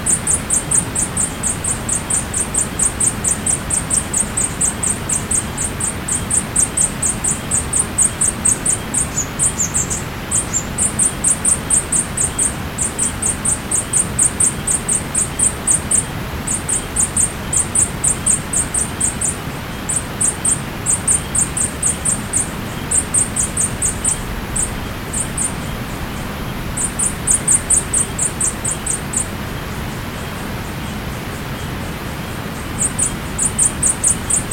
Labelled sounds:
Violet-headed Hummingbird (Klais guimeti)